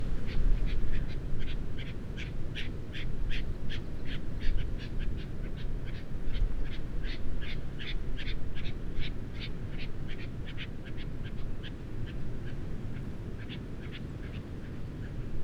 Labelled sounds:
Red-legged Partridge (Alectoris rufa)
- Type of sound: call
- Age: adult
- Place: Ryedale District (near Helperthorpe), North Yorkshire, England, United Kingdom
- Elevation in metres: 80
- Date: 2020-02-25 08:10
- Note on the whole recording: Red-legged partridge call ... parabolic ... not filtered ... background noise